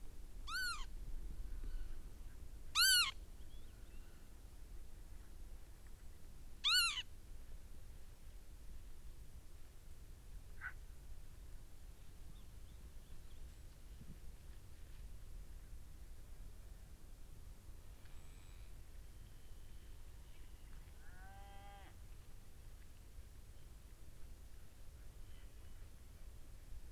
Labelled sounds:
Northern Lapwing (Vanellus vanellus)
- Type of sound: call
- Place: Ryedale District (near Helperthorpe), North Yorkshire, England, United Kingdom
- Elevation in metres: 80
- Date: 2011-07-02 21:55